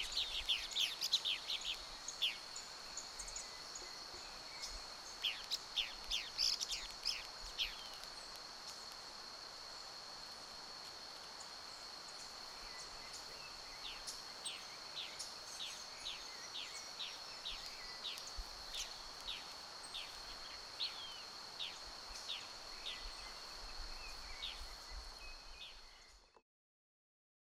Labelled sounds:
Three-striped Flycatcher (Conopias trivirgatus)